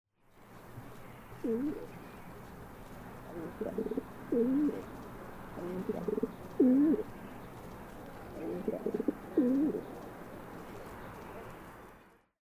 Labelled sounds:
Rock Dove (Columba livia)
- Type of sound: song
- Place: J Street Marina, Chula Vista, San Diego Co, California, United States
- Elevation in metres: 0
- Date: 2019-07-18 06:27